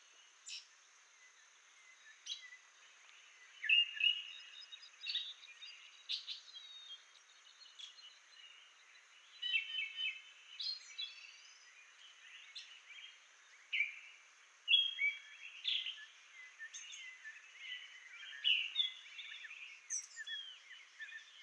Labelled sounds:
Black Thrush (Turdus infuscatus)
- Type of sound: song